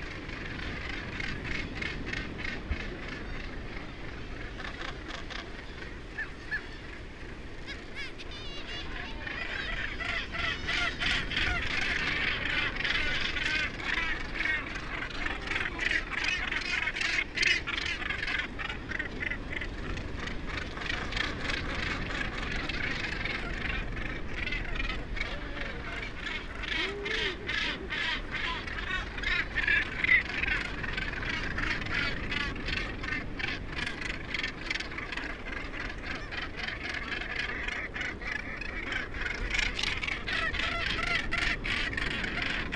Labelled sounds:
Northern Gannet (Morus bassanus)